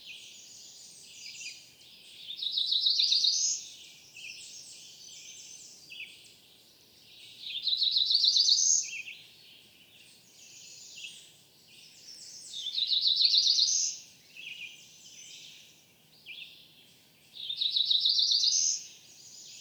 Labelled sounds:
Cerulean Warbler (Setophaga cerulea)
- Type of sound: song